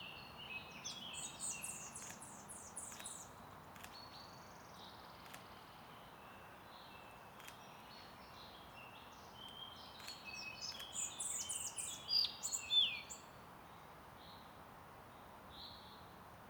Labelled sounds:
Collared Flycatcher (Ficedula albicollis)
- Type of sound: song